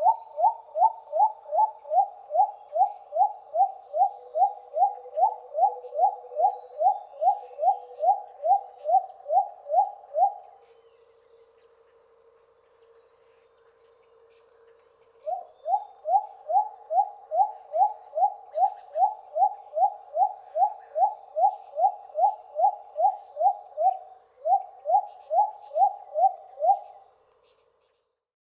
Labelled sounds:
Little Cuckoo-Dove (Macropygia ruficeps)
- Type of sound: song